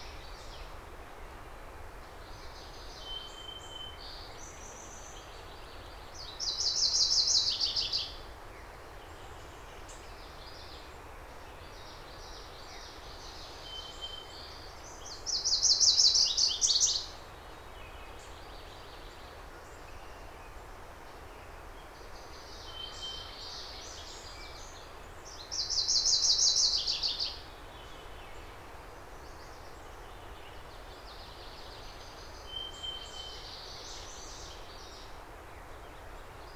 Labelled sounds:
MacGillivray's Warbler (Geothlypis tolmiei)
- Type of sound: song